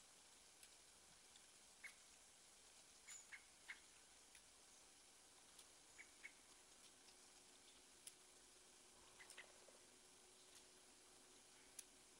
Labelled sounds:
Great Spotted Woodpecker (Dendrocopos major)